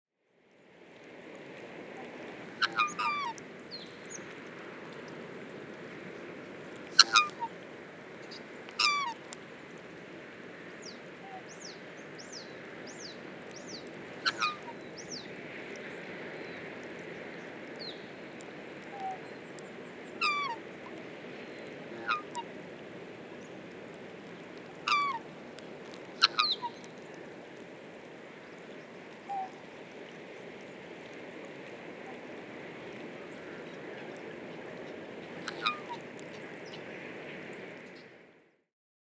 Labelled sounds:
Black Swan (Cygnus atratus)
- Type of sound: call
- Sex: female, male
- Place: Ansons Bay, Break O'Day Council, Tasmania, Australia
- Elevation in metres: 10
- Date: 2020-11-21 17:00